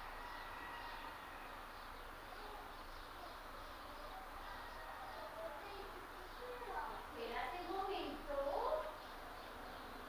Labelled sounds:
Barn Swallow (Hirundo rustica)
- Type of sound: begging call